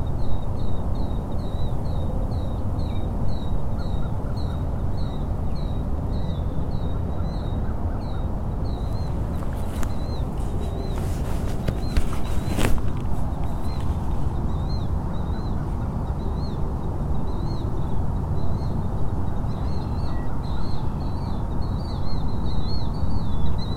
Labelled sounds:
Killdeer (Charadrius vociferus)
- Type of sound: call